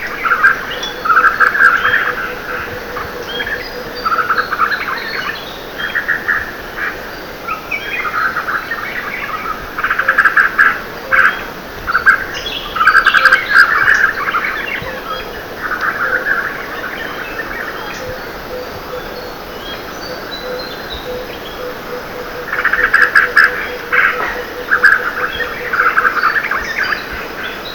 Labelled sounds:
Little Greenbul (Eurillas virens)
- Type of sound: song
- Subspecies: zanzibarica
- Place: Jozani Forest NP, Kusini, Unguja South Region, Tanzania
- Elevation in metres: 20
- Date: 2021-01-09 07:58